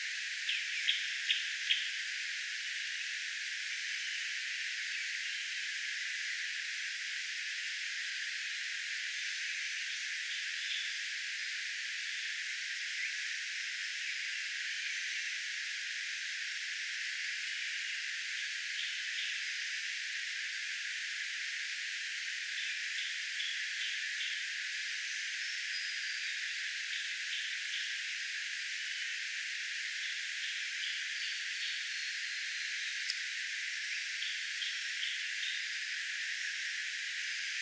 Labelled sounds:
Green-backed Camaroptera (Camaroptera brachyura)
- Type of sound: call
- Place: Mafuta_camp_site_forest_edge_near_Mafuta_village_South_Ukingu_(aka_Nguru)_Tanzania, Tanzania
- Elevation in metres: 603
- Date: 2021-08-15 7:29